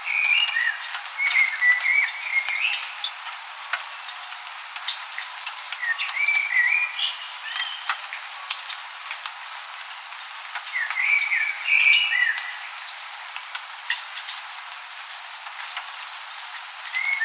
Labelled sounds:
Common Blackbird (Turdus merula)
- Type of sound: song